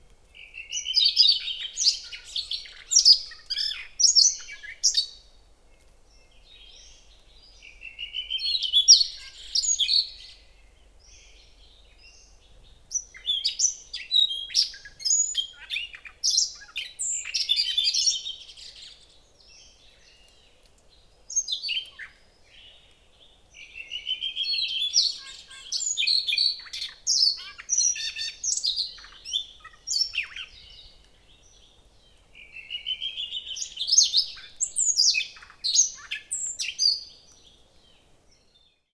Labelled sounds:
Siberian Rubythroat (Calliope calliope)
- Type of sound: song
- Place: Mirnoye, Turukhansky District, Krasnoyarsk Krai, Russian Federation
- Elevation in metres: 20
- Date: 2017-05-31 23:30